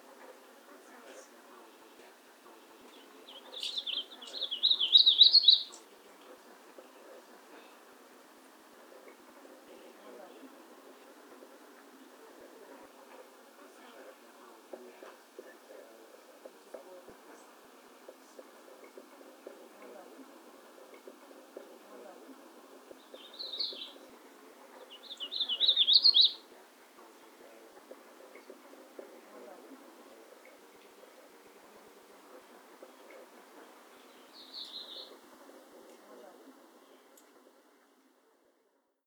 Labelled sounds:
Painted Whitestart (Myioborus pictus)
- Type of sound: song